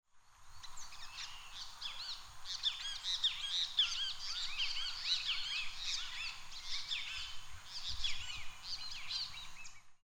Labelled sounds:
Great Kiskadee (Pitangus sulphuratus)
- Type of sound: call, song, perched calls
- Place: Hopeville, Toledo District, Belize
- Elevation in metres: 10
- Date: 2016-12-10